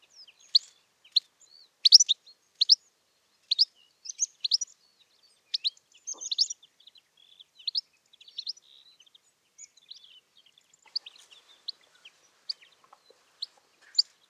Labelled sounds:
European Goldfinch (Carduelis carduelis)
- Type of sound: flight call
- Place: Saint-Quentin-en-Tourmont, Somme, Hauts-de-France, France
- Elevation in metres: 10
- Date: 2020-10-17 07:30